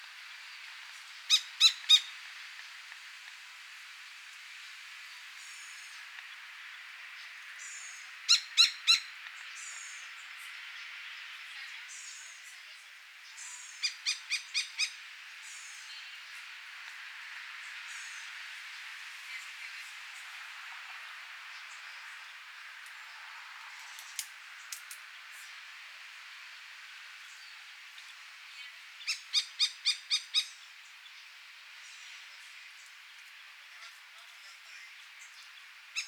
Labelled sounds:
Gila Woodpecker (Melanerpes uropygialis)
- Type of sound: call
- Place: Mazatlán, Mazatlán, Sinaloa, Mexico
- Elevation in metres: 10
- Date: 2020-01-04 07:00